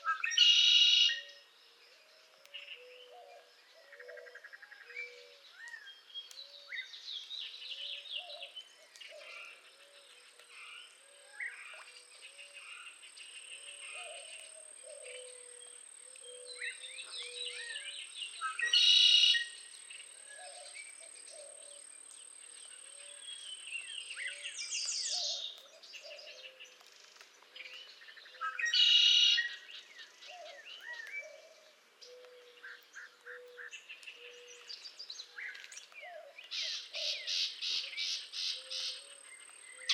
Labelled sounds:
Red-winged Blackbird (Agelaius phoeniceus)